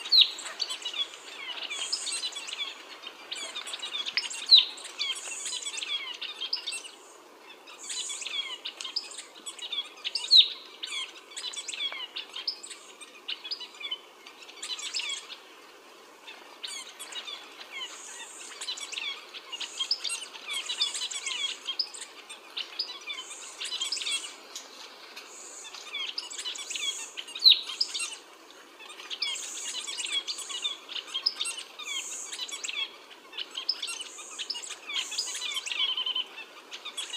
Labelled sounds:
Chestnut-breasted Chlorophonia (Chlorophonia pyrrhophrys)